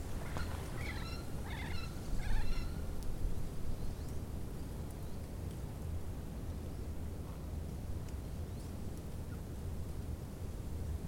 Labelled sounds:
Wood Duck (Aix sponsa)
- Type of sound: Reek, call
- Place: Bernards (near Basking Ridge), Somerset County, New Jersey, United States
- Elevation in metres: 70
- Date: 2021-03-05 07:00
- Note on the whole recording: Passaic River